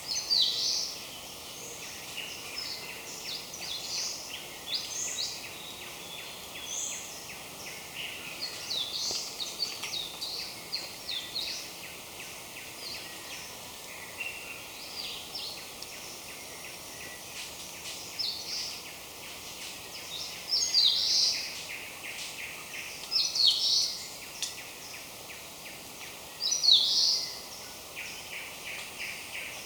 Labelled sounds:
Eastern Crowned Warbler (Phylloscopus coronatus)
- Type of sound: song